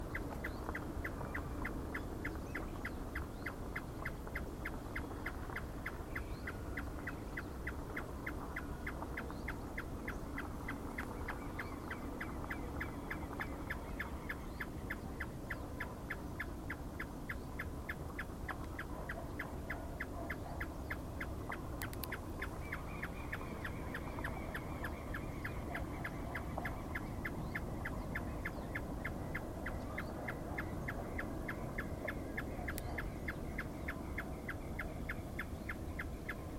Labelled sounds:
Marsh Tapaculo (Scytalopus iraiensis)
- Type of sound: song
- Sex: male
- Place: 15 km east of São Jose dos Pinhais, Paraná, Brazil
- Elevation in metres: 900
- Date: 2012-05-11 07:19
- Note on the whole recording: Distance to mic. 9m. Same bird as XC114451. Part of a very long song sequence, first few notes missed